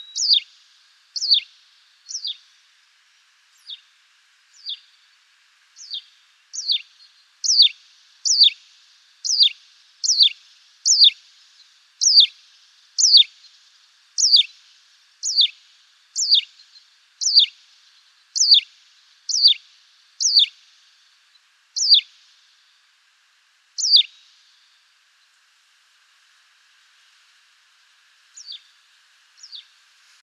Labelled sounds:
Hutton's Vireo (Vireo huttoni)
- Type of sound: song